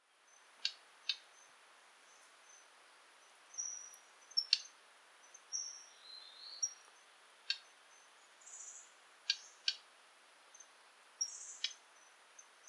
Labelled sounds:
Siberian Blue Robin (Larvivora cyane)
- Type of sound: call
- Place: Green Climbers Home, Thakhek, Khammouane Province, Laos
- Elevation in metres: 220
- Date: 2020-11-29 07:30
- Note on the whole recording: Female-type ind. calling repeatedly